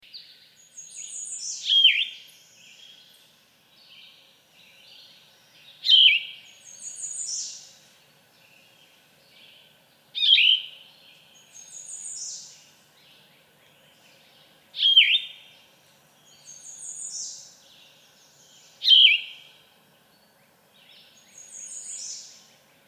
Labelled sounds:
Yellow-throated Vireo (Vireo flavifrons)
- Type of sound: song
- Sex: male
- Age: adult
- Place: Skinner State Park (near Hadley), Hampshire County, Massachusetts, United States
- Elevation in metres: 280
- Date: 2020-06-02 08:30